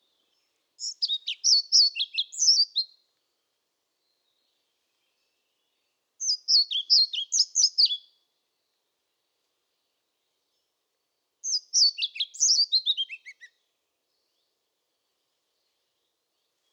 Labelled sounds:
European Pied Flycatcher (Ficedula hypoleuca)
- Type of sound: song
- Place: Fontainebleau, Seine-et-Marne, Île-de-France, France
- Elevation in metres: 130
- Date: 2020-05-18 06:00